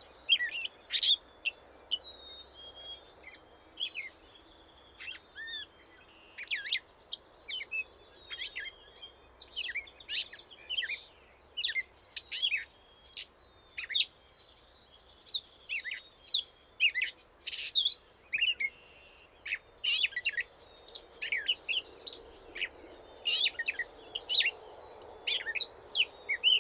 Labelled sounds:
Grey Catbird (Dumetella carolinensis)
- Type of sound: song